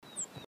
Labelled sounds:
Field Sparrow (Spizella pusilla)
- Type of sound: flight call
- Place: Elsen's Hill, DuPage County, Illinois, United States
- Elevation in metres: 240
- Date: 2016-04-21 06:46